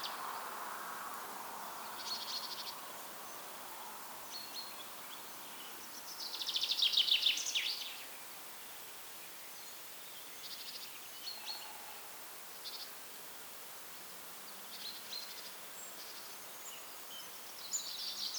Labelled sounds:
Eurasian Treecreeper (Certhia familiaris)